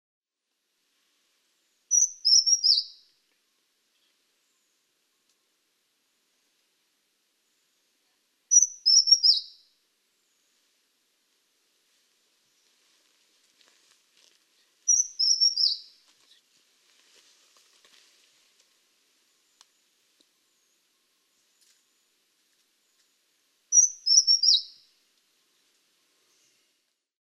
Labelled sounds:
Chestnut-headed Tesia (Cettia castaneocoronata)